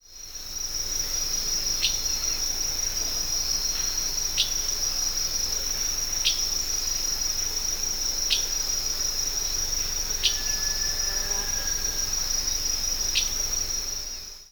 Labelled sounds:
Scarlet Tanager (Piranga olivacea)
- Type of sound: call
- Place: Arutam community, Ecuador
- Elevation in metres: 950
- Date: 2015-02-11 18:00
- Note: Many thanks to Dan Lane for the identification! In an open area (gardens). Sennheiser ME66 + K6 + FEL 3.5 MX + Sony PCM-M10; fade in/out with Audacity